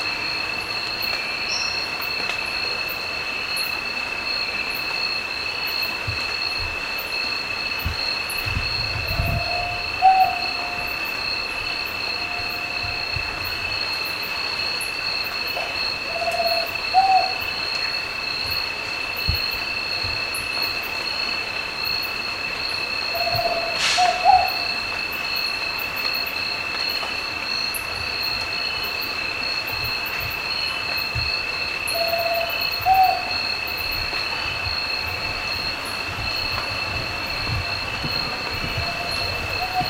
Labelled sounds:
Tropical Screech Owl (Megascops choliba)
- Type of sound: song